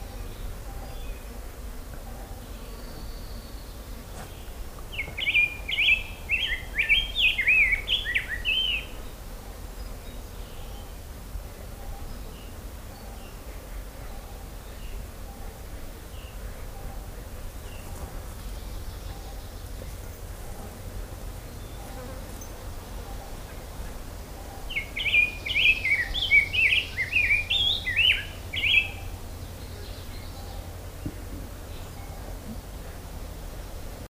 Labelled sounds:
Rose-breasted Grosbeak (Pheucticus ludovicianus)
- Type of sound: song